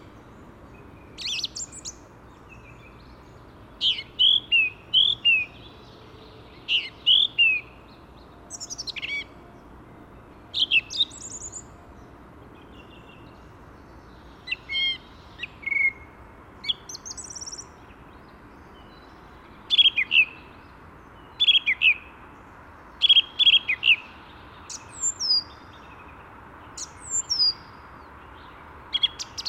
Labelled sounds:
Song Thrush (Turdus philomelos)
- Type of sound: song